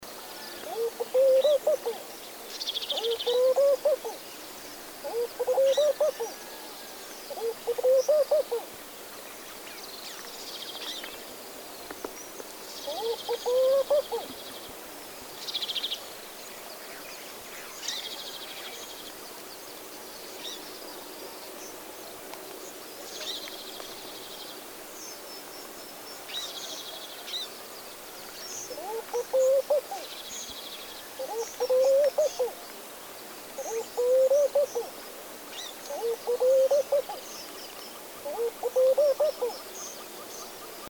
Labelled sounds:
Laughing Dove (Spilopelia senegalensis)
- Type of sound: song
- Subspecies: senegalensis
- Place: Samburu National Reserve, Samburu County, Kenya
- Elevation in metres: 950
- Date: 2018-11-18 06:34